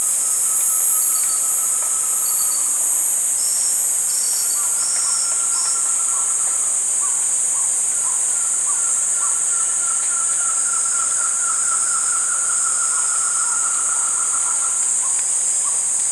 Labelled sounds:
White-tailed Trogon (Trogon chionurus)
- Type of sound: song
- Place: Playa de Oro, Esmeraldas Province, Ecuador
- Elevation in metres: 160
- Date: 2012-03-25 12:07
- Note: song of both species, Choco Trogon in the background